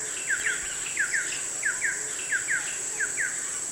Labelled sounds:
Pied Cuckooshrike (Coracina bicolor)
- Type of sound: song
- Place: Bogani Nani Wartabone National Park, Sulawesi, Indonesia
- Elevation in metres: 360
- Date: 2013-09-23 16:00
- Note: same birds at those in XC152009 but about twenty minutes later